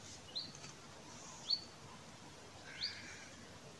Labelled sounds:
Common Chiffchaff (Phylloscopus collybita)
- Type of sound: call
- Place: Jaruge, Općina Sikirevci, Brod-Posavina County, Croatia
- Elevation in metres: 80
- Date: 2021-08-14 18:30